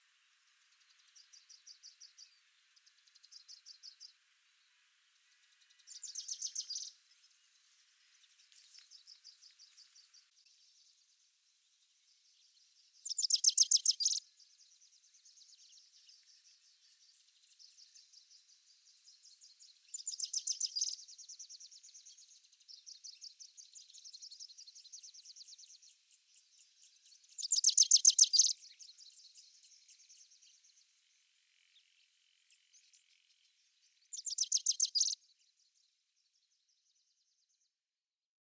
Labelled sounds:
Rufous-crowned Sparrow (Aimophila ruficeps)
- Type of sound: song